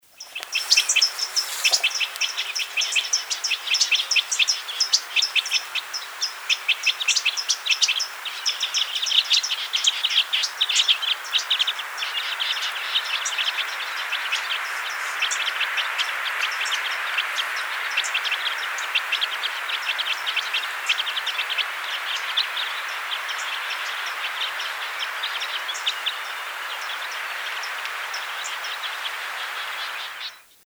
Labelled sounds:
Red Crossbill (Loxia curvirostra)
- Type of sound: call
- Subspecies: stricklandi
- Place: Yuvila Rd, La Cumbre, Oaxaca, Mexico
- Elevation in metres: 2800
- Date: 2017-02-17 11:00
- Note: Natural toop and flight calls from a group of 6+ as they perched on snag at edge of field about 8m up, then flew in a half-circle over us. Semi-humid pine-oak forest edge